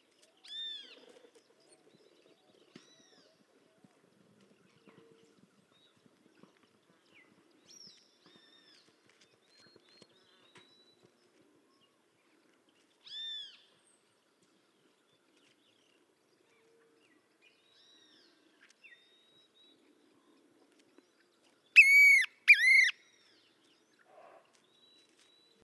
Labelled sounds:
Narrow-billed Woodcreeper (Lepidocolaptes angustirostris)
- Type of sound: call